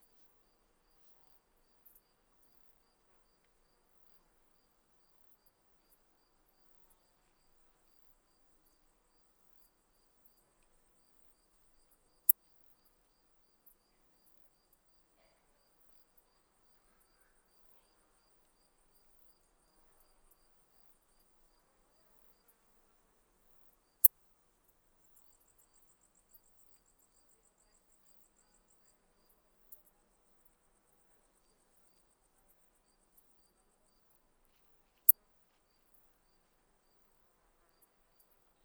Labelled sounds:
Ornate Bright Bush-cricket (Poecilimon ornatus)
- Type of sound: calling song